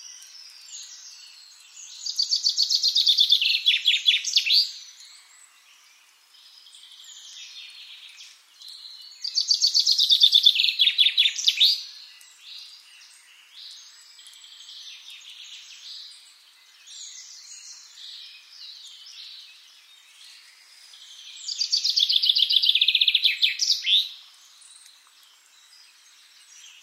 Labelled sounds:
Common Chaffinch (Fringilla coelebs)
- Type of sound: song